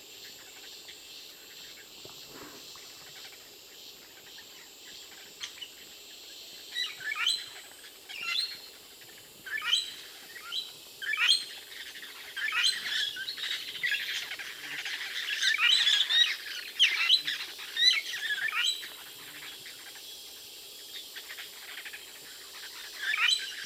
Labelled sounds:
Brown-hooded Parrot (Pyrilia haematotis)
- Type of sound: call